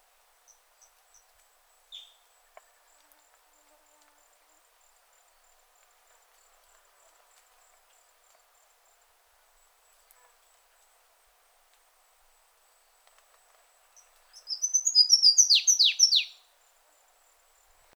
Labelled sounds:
Flavescent Warbler (Myiothlypis flaveola)
- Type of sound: canto